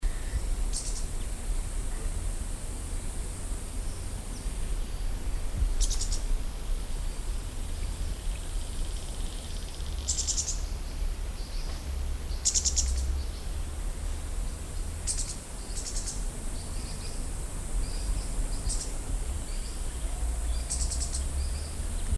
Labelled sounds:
Star-throated Antwren (Rhopias gularis)
- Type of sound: call
- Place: Parque Nacional Itatiaia (Hotel Simon), Rio de Janeiro, Brazil
- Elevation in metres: 1080
- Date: 2004-02-19